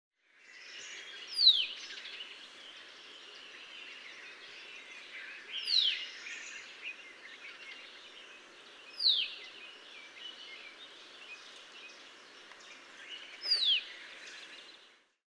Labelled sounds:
Purple-throated Cuckooshrike (Campephaga quiscalina)
- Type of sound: call
- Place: Kabompo gorge, North-Western province, Zambia
- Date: 2019-09-17 06:30